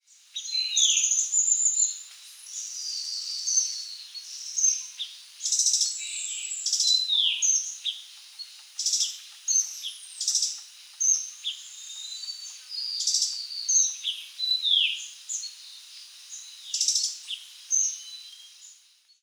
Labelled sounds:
Blue Nuthatch (Sitta azurea)
- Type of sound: call
- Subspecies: expectata
- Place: Bukit Fraser, Raub, Pahang, Malaysia
- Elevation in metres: 1300
- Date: 2019-06-23 08:30